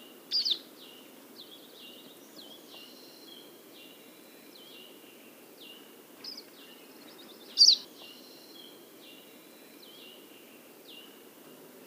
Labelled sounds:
Painted Whitestart (Myioborus pictus)
- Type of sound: call